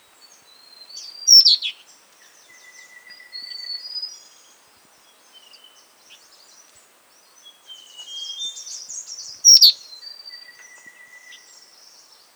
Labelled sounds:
Whiskered Yuhina (Yuhina flavicollis)
- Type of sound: call
- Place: Doi Lang, near Upper Army Checkpoint, Thailand
- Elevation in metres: 2000
- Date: 2014-02-26 14:15
- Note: One in small trees next to road, in evergreen forest at 2000m